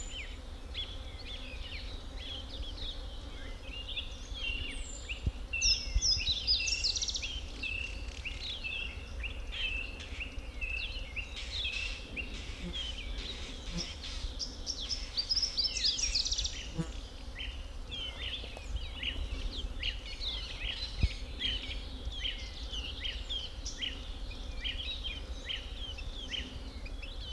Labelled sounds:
White-bellied Sunbird (Cinnyris talatala)
- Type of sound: call